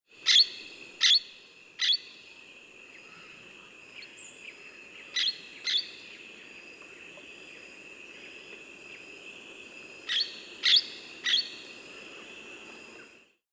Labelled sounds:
Blue-headed Parrot (Pionus menstruus)
- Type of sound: call
- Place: Mozeskreek area, W Suriname, Suriname
- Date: 2014-03-15 09:30